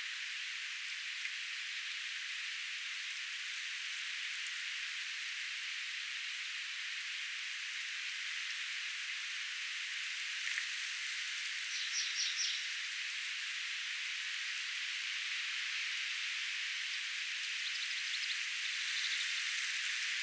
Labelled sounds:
Dusky Warbler (Phylloscopus fuscatus)
- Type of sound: song